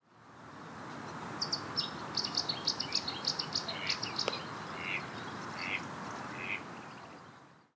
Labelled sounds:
Cetti's Warbler (Cettia cetti)
- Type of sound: song
- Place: Luz de Tavira, Tavira, Faro, Portugal
- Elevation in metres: 0
- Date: 2022-02-11 18:08